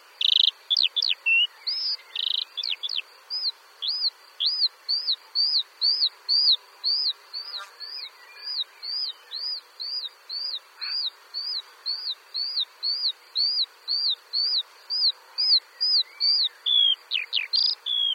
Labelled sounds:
Eurasian Skylark (Alauda arvensis)